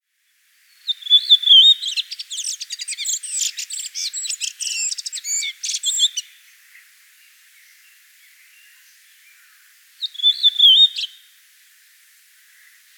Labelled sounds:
Redwing (Turdus iliacus)
- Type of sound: song
- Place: Levanger, Nord-Trøndelag, Norway
- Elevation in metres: 60
- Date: 2015-04-16 20:00
- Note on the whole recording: Staupmarka-dialect